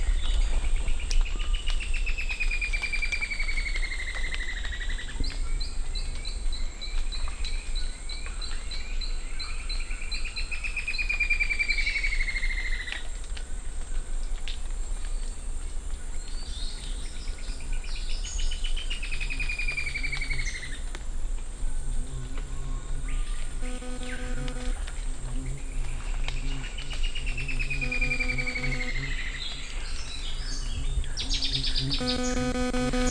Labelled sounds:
Straight-billed Woodcreeper (Dendroplex picus)
- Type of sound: song
- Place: Riberalta, Vaca Diez, Beni Department, Bolivia
- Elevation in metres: 130
- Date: 2021-08-18 10:26